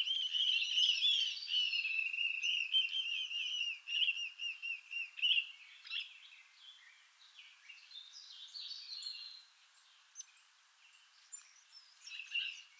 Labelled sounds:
Dusky-capped Flycatcher (Myiarchus tuberculifer)